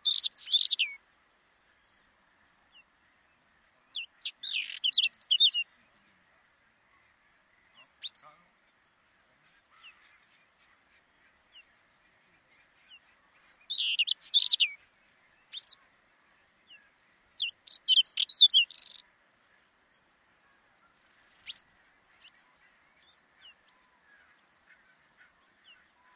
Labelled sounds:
Whinchat (Saxicola rubetra)